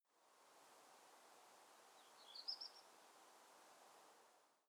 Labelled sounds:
Black Redstart (Phoenicurus ochruros)
- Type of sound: flight call, nocturnal flight call, song
- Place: Arnhem, Arnhem, Gelderland, Netherlands
- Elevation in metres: 10
- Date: 2018-04-08 01:24